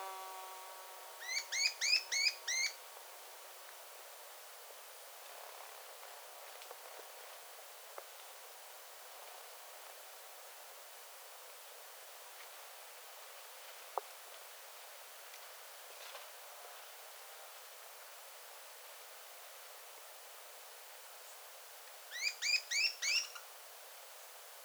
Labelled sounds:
Black-throated Tody-Tyrant (Hemitriccus granadensis)
- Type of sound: call
- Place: Reserva Tapichalaca, Valladolid, Zamora-Chinchipe, Ecuador
- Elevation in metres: 2500
- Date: 2023-03-23 15:30